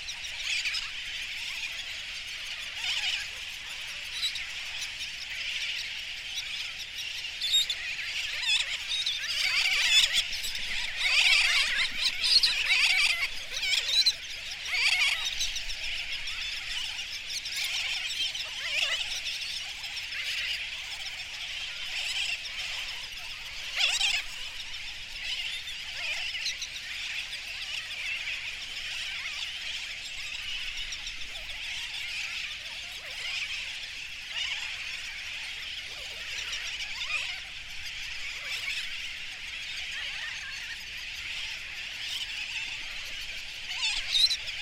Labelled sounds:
Sooty Tern (Onychoprion fuscatus)
- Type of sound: call